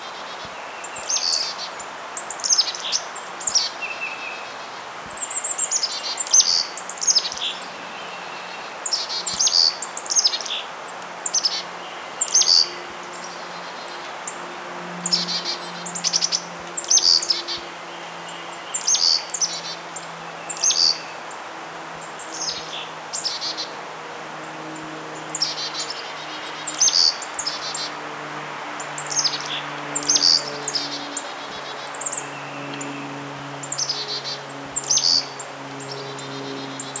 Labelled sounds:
Carolina Chickadee (Poecile carolinensis)
- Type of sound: call
- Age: adult
- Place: Chapel Hill, Orange County, North Carolina, United States
- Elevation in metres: 130
- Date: 2024-03-24 09:30